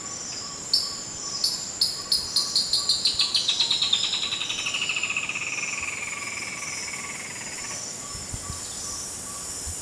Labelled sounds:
Blue Malkoha (Ceuthmochares aereus)
- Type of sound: call
- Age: adult
- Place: Djomo, Bayanga, Sangha-Mbare, Central African Republic
- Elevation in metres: 380
- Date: 2021-03-14 17:00